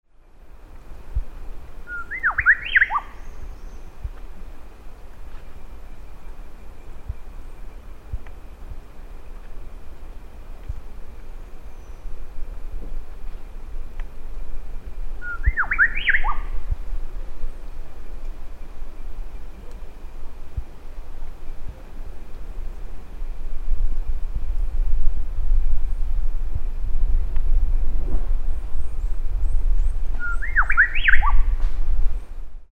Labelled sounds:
Whiskered Wren (Pheugopedius mystacalis)
- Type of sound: song
- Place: Soatá, Alto Onzaga, Santander, Colombia
- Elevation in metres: 2650
- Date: 2010-02-09 11:30
- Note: What a beautiful sound!